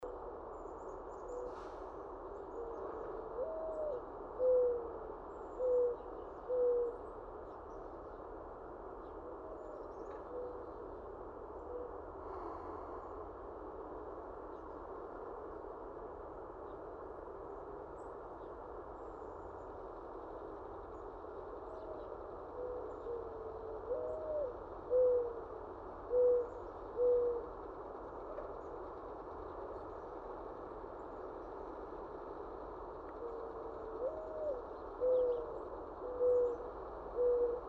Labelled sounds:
Mourning Dove (Zenaida macroura)
- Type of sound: song
- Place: Silverbrook, Rochester Hills, Oakland County, Michigan, United States
- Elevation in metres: 300
- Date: 2016-07-29 08:30
- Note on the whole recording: Editing: Band-pass filter, frequency 200 Hz to 2kHz, some amplification. Equipment: Olympus WS-822 digital recorder with Wildtronics Mono amplified parabolic microphone